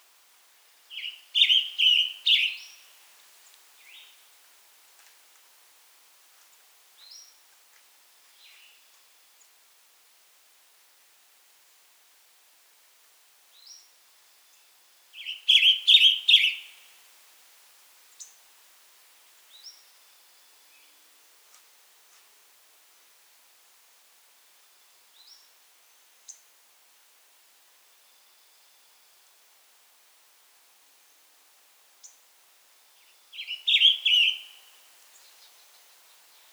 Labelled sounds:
Western Tanager (Piranga ludoviciana)
- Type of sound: song
- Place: Gregory Canyon, Boulder Co., Colorado, United States
- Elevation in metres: 1700
- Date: 2016-05-28 06:50
- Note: A male Western Tanager up the Amphitheater Trail. [EDIT. --TF, July 29, 2017]